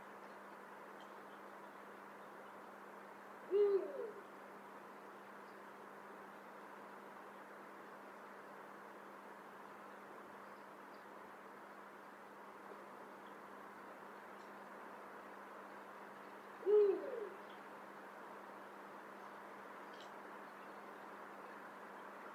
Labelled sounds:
Eurasian Eagle-Owl (Bubo bubo)